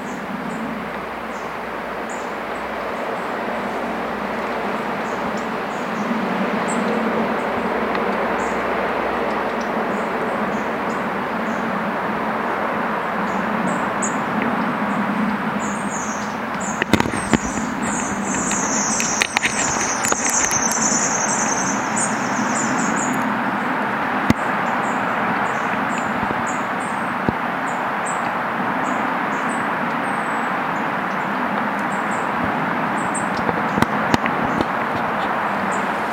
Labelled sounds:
Long-tailed Tit (Aegithalos caudatus)